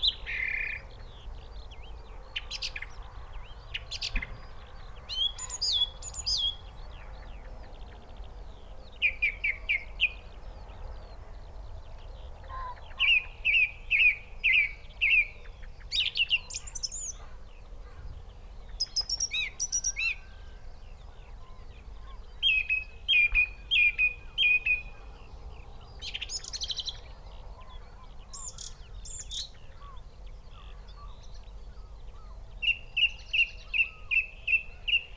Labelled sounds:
Song Thrush (Turdus philomelos)
- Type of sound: song